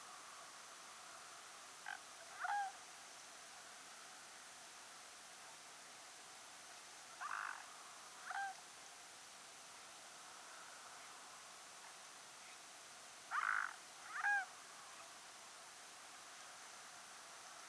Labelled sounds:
Mute Swan (Cygnus olor)
- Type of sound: call
- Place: Tacumshin Lake (East End), County Wexford, Ireland
- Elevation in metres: 0
- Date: 2024-01-13 18:30
- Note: Low chatting calls